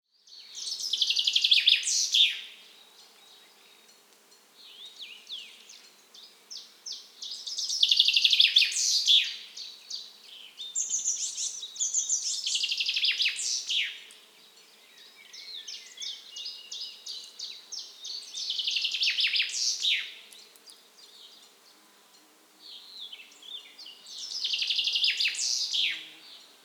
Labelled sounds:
Common Chaffinch (Fringilla coelebs)
- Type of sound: song
- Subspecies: transcaspia
- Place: Darkesh, Maneh Va Samalqan, North Khorasan Province, Iran
- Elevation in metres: 1600
- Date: 2022-04-29 18:45